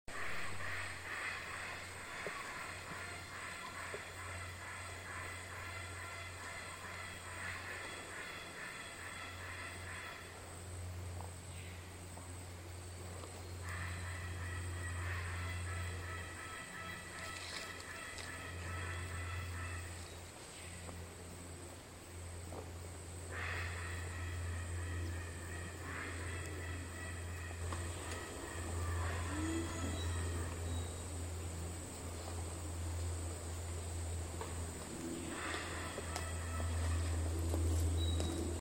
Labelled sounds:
Pesquet's Parrot (Psittrichas fulgidus)
- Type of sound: call
- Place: Kwatu Lodge, Ketu River (Elevala River tributary), Western Province, Papua New Guinea
- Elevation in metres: 40
- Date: 2014-07-04 10:30
- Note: Malfunction here so partially in mono, and quite distant, but still probably worth having. At least two birds calling in the dense flooded forest, we saw a female just before